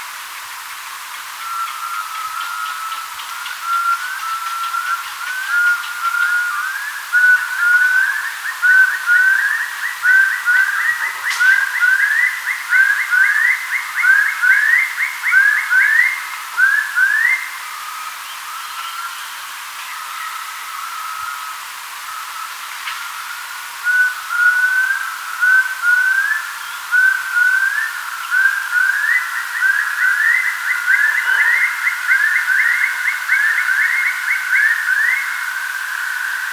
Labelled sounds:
Rufous-throated Partridge (Arborophila rufogularis)
- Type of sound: song
- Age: adult
- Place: Below Bompu Camp Eaglenest WLS, India
- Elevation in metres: 1300
- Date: 2024-02-20 17:30
- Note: two series of song, in the background other birds calling